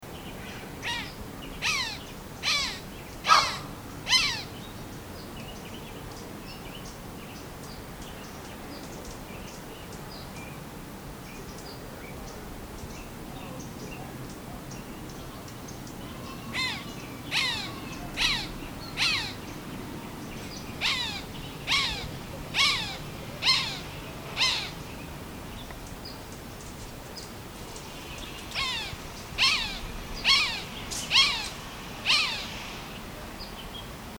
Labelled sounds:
Cooper's Hawk (Accipiter cooperii)
- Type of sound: call
- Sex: female
- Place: Home, Sacramento County, California, United States
- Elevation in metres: 10
- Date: 2017-10-24 17:04
- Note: scream call of (likely) female COHA in a dense urban area